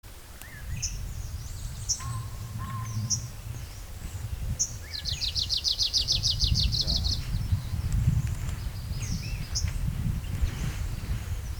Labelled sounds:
Arctic Warbler (Phylloscopus borealis)
- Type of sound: song
- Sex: male
- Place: Khasanskiy rayon, Primorskiy kray, Russian Federation
- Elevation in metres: 130
- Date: 2015-05-15 07:30